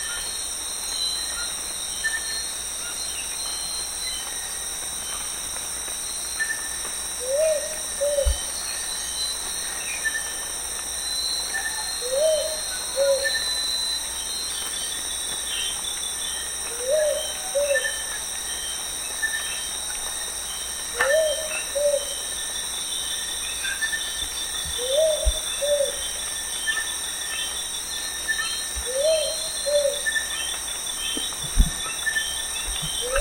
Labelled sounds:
Mindanao Hawk-Owl (Ninox spilocephala)
- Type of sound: song